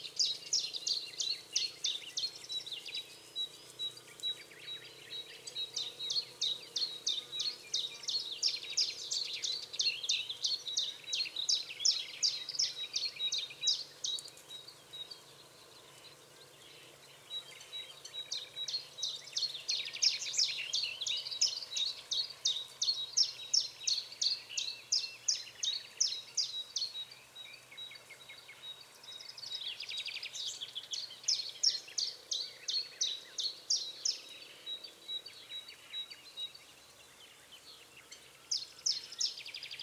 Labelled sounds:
Common Chiffchaff (Phylloscopus collybita)
- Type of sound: song